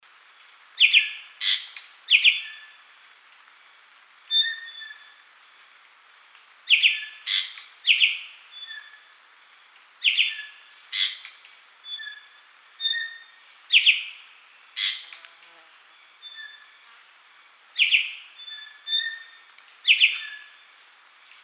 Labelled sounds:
Hair-crested Drongo (Dicrurus hottentottus)
- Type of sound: call
- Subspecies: leucops
- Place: Pos 2, Route to Mekongga, Wawo, North Kolaka Regency, South East Sulawesi, Indonesia
- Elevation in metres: 320
- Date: 2020-09-15 11:54